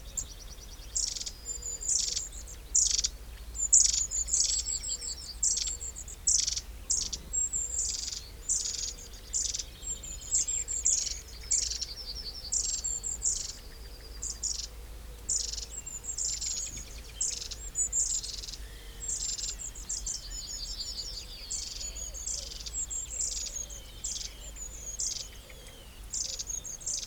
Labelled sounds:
Long-tailed Tit (Aegithalos caudatus)
- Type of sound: call